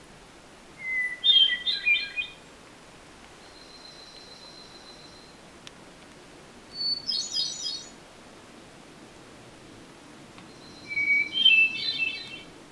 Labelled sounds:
Hermit Thrush (Catharus guttatus)
- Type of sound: song